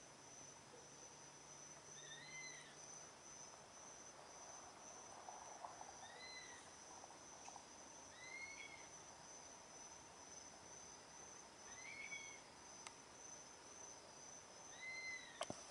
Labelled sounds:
Dusky-capped Flycatcher (Myiarchus tuberculifer)
- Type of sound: song
- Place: Santa Tecla, La Libertad, El Salvador
- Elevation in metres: 1100
- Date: 2012-12-20 16:00